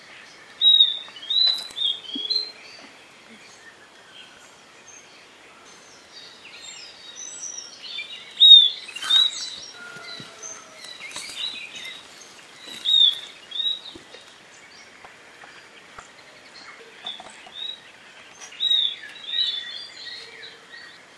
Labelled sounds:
Southern Antpipit (Corythopis delalandi)
- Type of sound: flight call
- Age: adult
- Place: Nerópolis, Goiás-Fundação Paulo de Tarso, Brazil
- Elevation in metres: 850
- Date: 2020-06-15 6:57